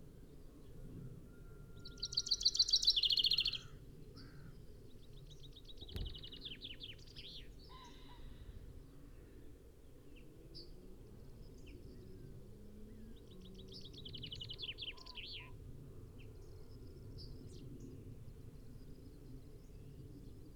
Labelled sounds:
Common Chaffinch (Fringilla coelebs)
- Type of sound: song